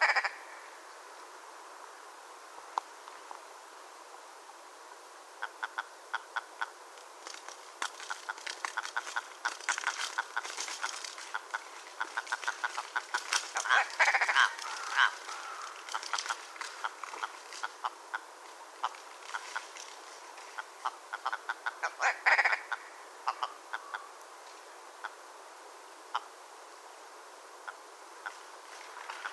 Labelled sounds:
Willow Ptarmigan (Lagopus lagopus)